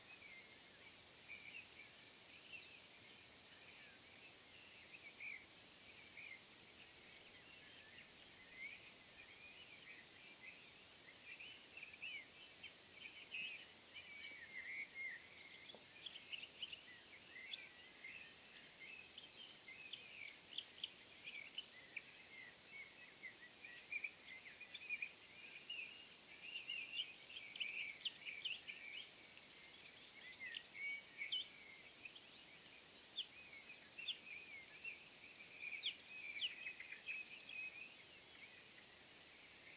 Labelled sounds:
Common Grasshopper Warbler (Locustella naevia)
- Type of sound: song